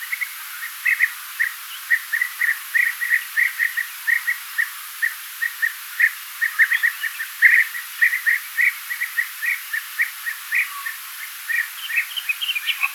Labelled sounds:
European Bee-eater (Merops apiaster)
- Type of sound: flight call
- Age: adult
- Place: City of Matlosana (near Klerksdorp), Southern DC, North West, South Africa
- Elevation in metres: 1300
- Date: 2020-01-08 17:00
- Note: Flock in flight while feeding